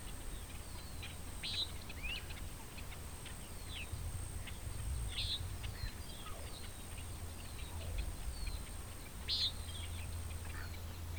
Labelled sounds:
Common Nighthawk (Chordeiles minor)